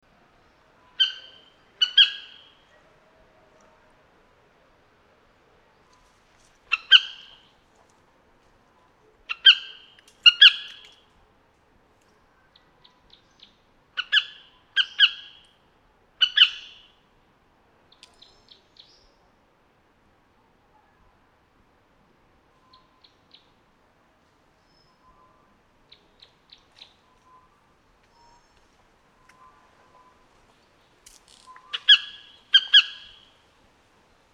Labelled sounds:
Black Sparrowhawk (Accipiter melanoleucus)
- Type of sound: call
- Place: Wondo Genet, Ethiopia
- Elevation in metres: 1900
- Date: 2014-12-30 10:00
- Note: calls from a bird near a nest, which was high in some tall eucalyptus at the edge of a patch of humid forest